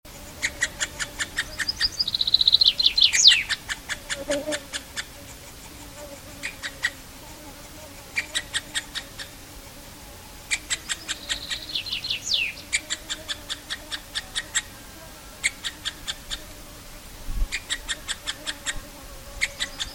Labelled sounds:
Middle Spotted Woodpecker (Dendrocoptes medius)
- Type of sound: alarm call
- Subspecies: medius
- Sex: female
- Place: Belchovi nivi, Strelcha, Pazardzhik Province, Bulgaria
- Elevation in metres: 600
- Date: 2015-06-03 14:40